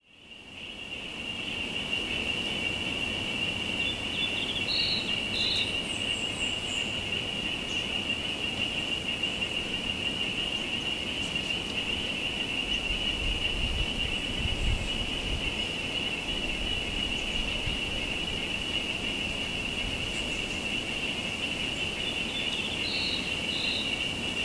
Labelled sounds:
Rose Robin (Petroica rosea)
- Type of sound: song
- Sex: male
- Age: adult
- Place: Wilsons Promontory, South Gippsland Shire, Victoria, Australia
- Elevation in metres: 30
- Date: 2020-03-08 08:00
- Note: - Modifications: Normalization to -12dB ; 2 second fade-in. - Male (bright rose breast) singing from high in trees of the Lilly Pilly Gully, seen from a distance. - Windy morning